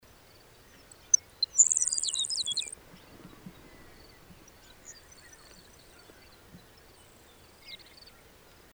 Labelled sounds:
Grasshopper Sparrow (Ammodramus savannarum)
- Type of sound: song
- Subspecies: perpallidus
- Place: Bowdoin National Wildlife Refuge, Phillips Co., Montana, United States
- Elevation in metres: 600
- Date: 2014-06-06 08:42
- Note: Individual No 3 recorded today excerpted from Baird's Sparrow No 2 cut